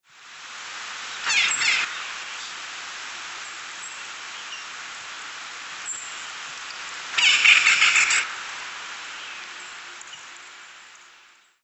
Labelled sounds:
Magellanic Woodpecker (Campephilus magellanicus)
- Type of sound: call
- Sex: male
- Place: Lago Paimun, Neuquen, Argentina
- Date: 1999-02-07 15:00